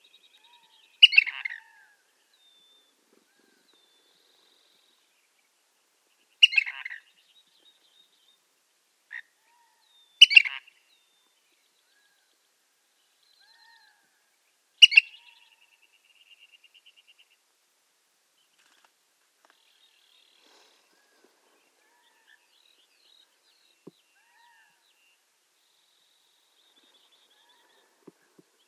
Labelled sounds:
Ash-throated Flycatcher (Myiarchus cinerascens)